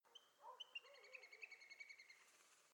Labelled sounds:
Little Grebe (Tachybaptus ruficollis)
- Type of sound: nocturnal flight call
- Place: Pléhédel, Côtes-d'Armor, Bretagne, France
- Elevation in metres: 90
- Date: 2020-05-07 02:30